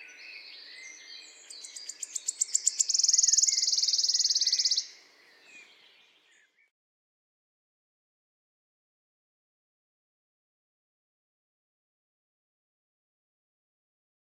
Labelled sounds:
Wood Warbler (Phylloscopus sibilatrix)
- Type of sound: song